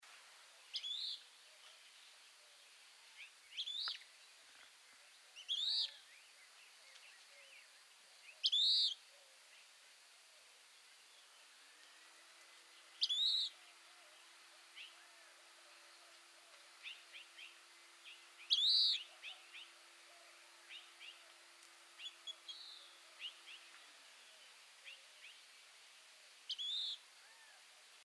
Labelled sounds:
Western Wood Pewee (Contopus sordidulus)
- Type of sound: call
- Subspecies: veliei
- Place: Portal, Arizona, United States
- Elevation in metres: 1400
- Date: 2012-06-16 06:17
- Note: a relatively burry call